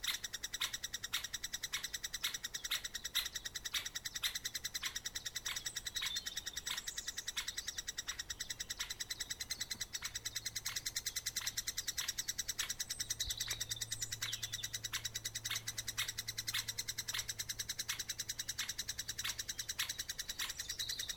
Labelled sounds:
Eurasian Three-toed Woodpecker (Picoides tridactylus)